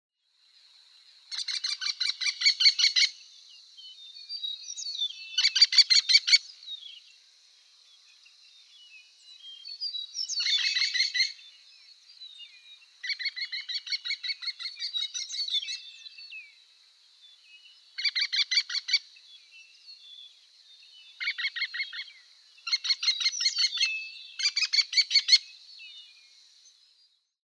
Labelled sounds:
American Kestrel (Falco sparverius)
- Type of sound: flight call
- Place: River Lakes Conservation Area near Viera, Brevard Co, Florida, United States
- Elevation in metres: 0
- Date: 2013-12-05 08:14